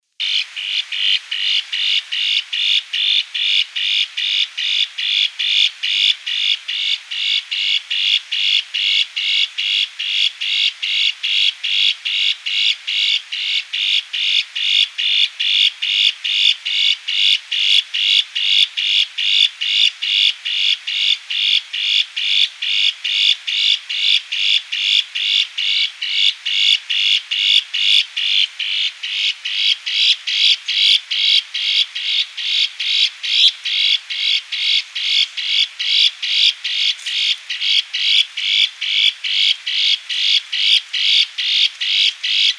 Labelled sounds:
Rufous-banded Miner (Geositta rufipennis)
- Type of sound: song
- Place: Uspallata, Mendoza, Argentina
- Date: 2004-02-15